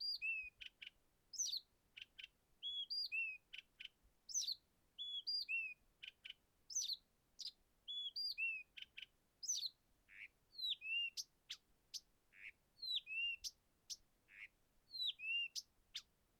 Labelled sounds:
Blyth's Reed Warbler (Acrocephalus dumetorum)
- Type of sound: song